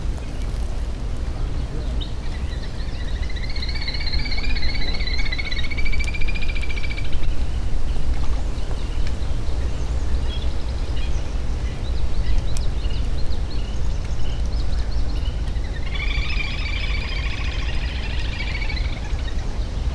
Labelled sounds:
Little Grebe (Tachybaptus ruficollis)
- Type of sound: call
- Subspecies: poggei
- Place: Beijing, Beijing Shi, China
- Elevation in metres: 480
- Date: 2017-05-12 11:30